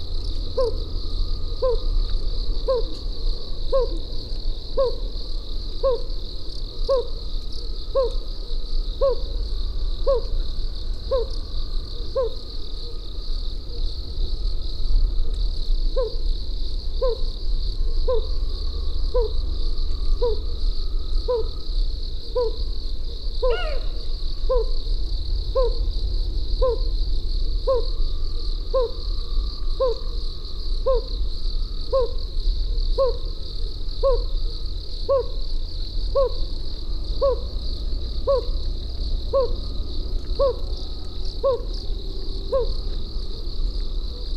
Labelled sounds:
Pallid Scops Owl (Otus brucei)